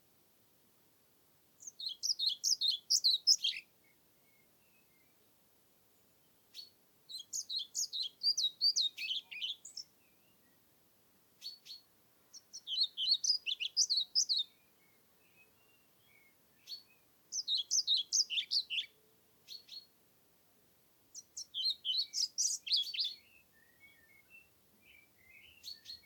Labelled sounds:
European Pied Flycatcher (Ficedula hypoleuca)
- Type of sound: song